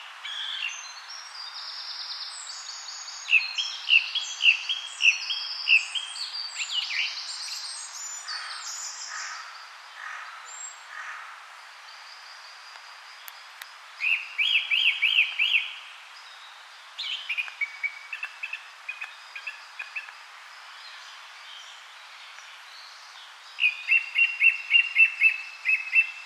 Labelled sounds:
Song Thrush (Turdus philomelos)
- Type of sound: song